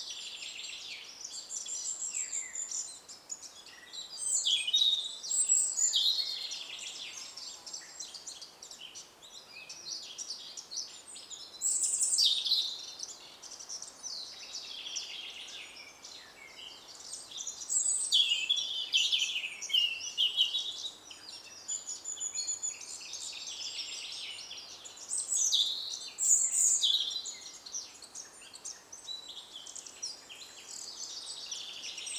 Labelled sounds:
European Robin (Erithacus rubecula)
- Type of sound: song